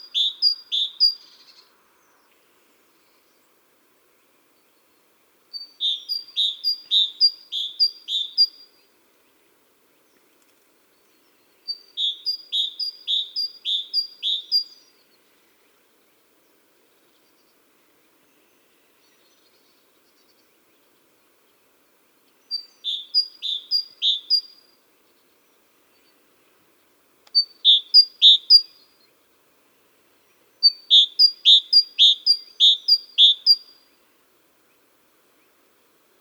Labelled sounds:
Great Tit (Parus major)
- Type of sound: song